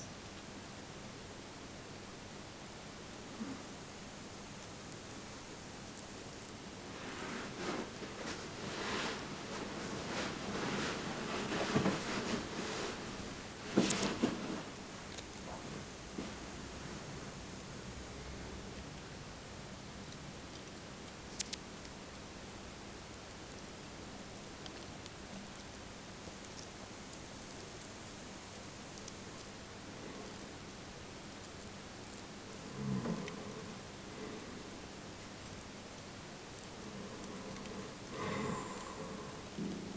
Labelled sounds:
Brunner's Bright Bush-cricket (Poecilimon brunneri)
- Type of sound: calling song